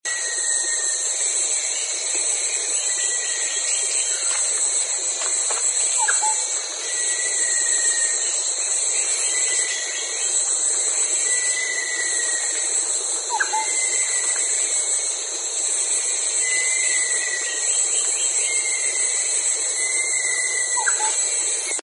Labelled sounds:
Black-bellied Wren (Pheugopedius fasciatoventris)
- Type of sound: song
- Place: Rio Claro, Doradal, Antioquia, Colombia
- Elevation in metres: 1500
- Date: 2009-07-04 08:00